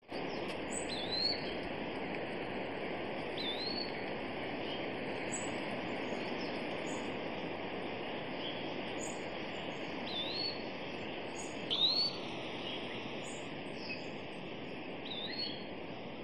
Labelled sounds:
Eastern Wood Pewee (Contopus virens)
- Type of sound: call
- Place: Fortuna Forest Reserve, Chiriquí, Panama
- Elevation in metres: 1400
- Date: 2011-03-29 08:00